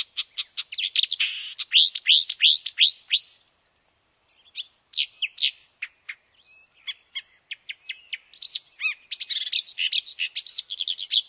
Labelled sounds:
Marsh Warbler (Acrocephalus palustris)